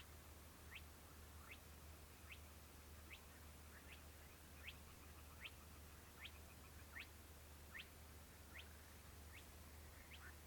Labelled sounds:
Spotted Crake (Porzana porzana)
- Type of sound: song